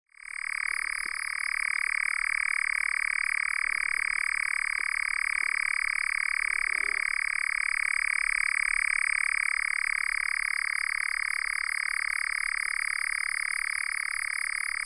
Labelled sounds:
Long-tailed Nightjar (Caprimulgus climacurus)
- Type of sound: song
- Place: Mole National Park, Ghana
- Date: 2022-03-16 19:00